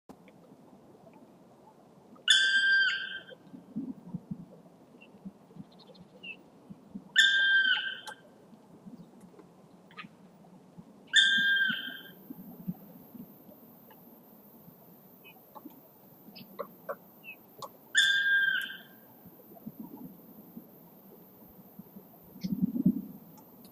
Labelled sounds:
Black Woodpecker (Dryocopus martius)
- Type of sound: call
- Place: Dahme-Spreewald (near Heidesee), Brandenburg, Germany
- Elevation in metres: 40
- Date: 2018-12-01 14:18